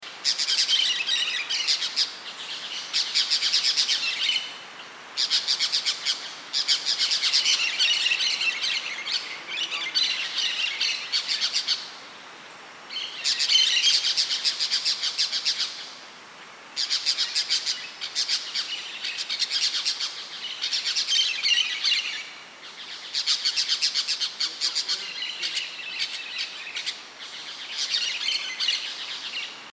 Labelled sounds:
Orange-chinned Parakeet (Brotogeris jugularis)
- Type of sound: call
- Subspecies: jugularis
- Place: Tapir Valley NR, Volcan Tenorio NP, Alajuela, Costa Rica
- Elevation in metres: 700
- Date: 2019-02-05